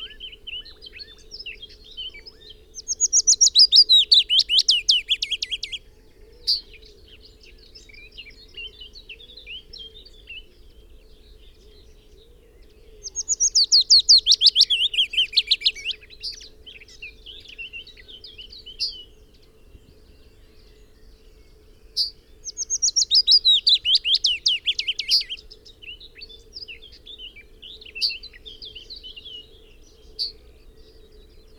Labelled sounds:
Willow Warbler (Phylloscopus trochilus)
- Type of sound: song